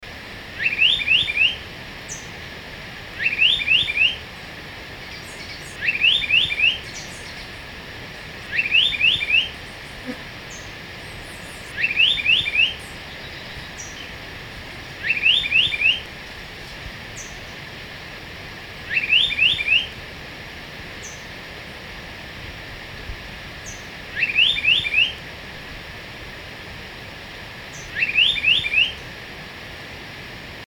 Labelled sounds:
Helmeted Manakin (Antilophia galeata)
- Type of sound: song
- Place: Fazenda Trilhas do Sol, São Gabriel do Oeste - MS, Brazil
- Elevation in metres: 300
- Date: 2011-03-05 16:24